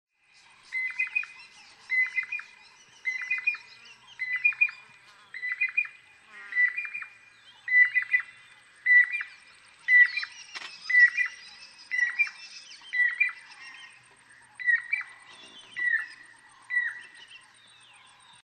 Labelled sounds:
Jacobin Cuckoo (Clamator jacobinus)
- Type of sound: song
- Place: Punda Maria area, Kruger National Park, Limpopo, South Africa
- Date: 2013-02-06 16:00